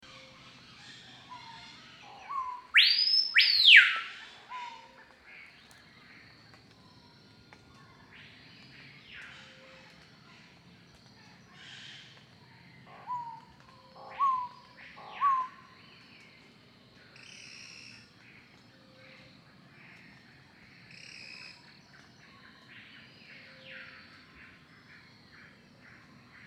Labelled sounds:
Screaming Piha (Lipaugus vociferans)
- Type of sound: song
- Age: adult
- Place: Parauapebas, Pará, Brazil
- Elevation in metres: 500
- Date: 2020-10-15 06:30